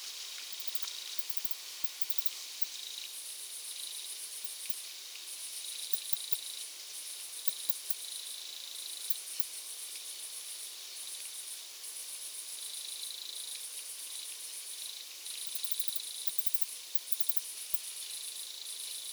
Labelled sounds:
Alpine Saw Bush-cricket (Barbitistes obtusus)
- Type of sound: calling song, rivalry song
- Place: Arrondissement de Carpentras (near Beaumont-du-Ventoux), Vaucluse, Provence-Alpes-Côte d'Azur, France
- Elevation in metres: 1100
- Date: 2022-07-29 22:00